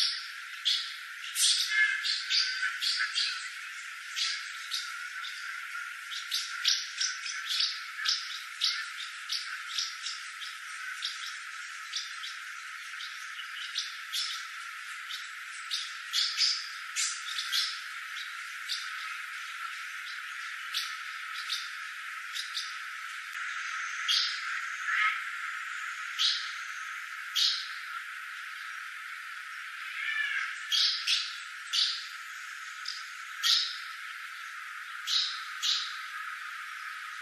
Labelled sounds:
Common House Martin (Delichon urbicum)